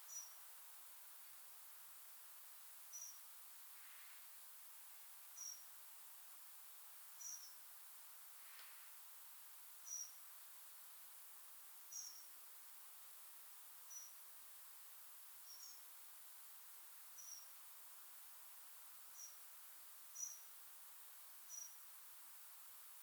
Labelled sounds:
Dunnock (Prunella modularis)
- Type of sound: call